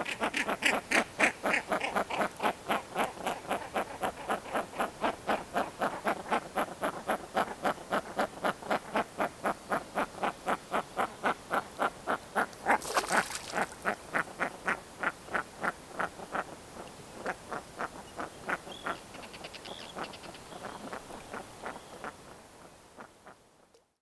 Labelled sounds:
Red-breasted Merganser (Mergus serrator)
- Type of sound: call